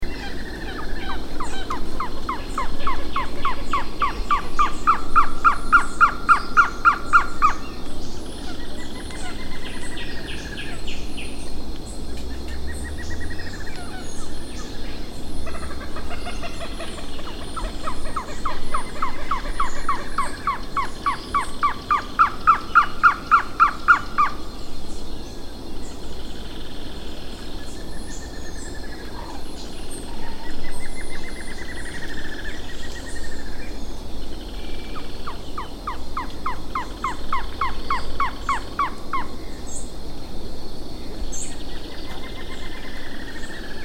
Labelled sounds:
Surucua Trogon (Trogon surrucura)
- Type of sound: song
- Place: Reserva Ecológica de Guapi Açu (REGUA), RJ, Brazil
- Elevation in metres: 30
- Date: 2014-08-07 08:59
- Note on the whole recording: Bird singing from relatively open woodland adjacent to large wetland pond